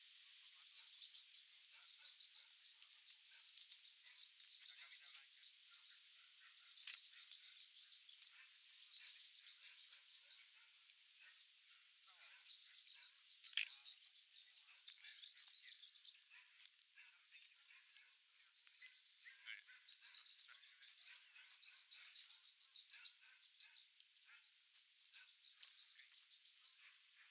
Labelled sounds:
Turquoise-winged Parrotlet (Forpus spengeli)
- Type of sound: call
- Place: Colosó, Sucre, Colombia
- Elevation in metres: 160
- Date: 2017-02-16 11:30